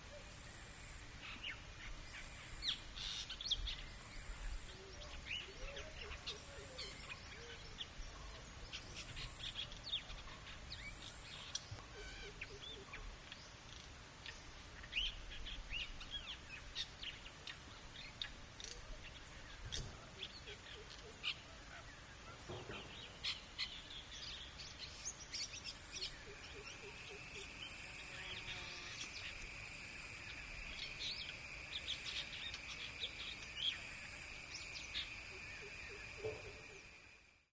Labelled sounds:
Malabar Starling (Sturnia blythii)
- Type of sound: call